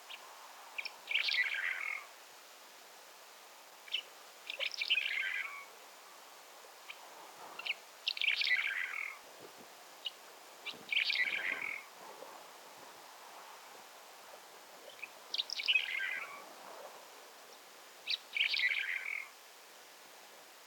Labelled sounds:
Red-breasted Swallow (Cecropis semirufa)
- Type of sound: song